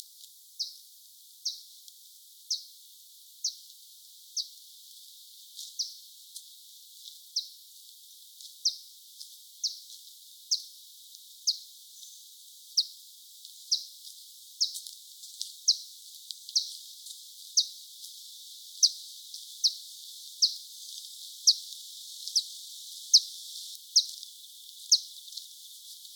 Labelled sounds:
Rufous-collared Sparrow (Zonotrichia capensis)
- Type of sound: call
- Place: Villa Carlos Paz, Punilla, Córdoba, Argentina
- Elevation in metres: 700
- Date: 2023-07-12 09:30